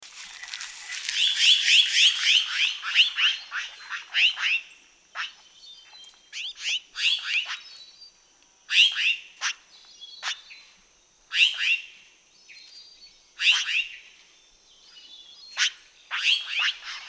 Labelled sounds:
Transvolcanic Jay (Aphelocoma ultramarina)
- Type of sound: call
- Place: Cerro La Bufa, San Sebastián del Oeste, Jalisco, Mexico
- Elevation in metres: 2500
- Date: 2015-05-26 17:45
- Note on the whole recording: two call types from the same flock as in XC265505, in response to playback